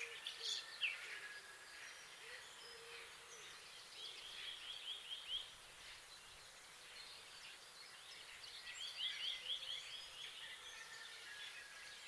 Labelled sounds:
Eurasian Blackcap (Sylvia atricapilla)
- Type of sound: song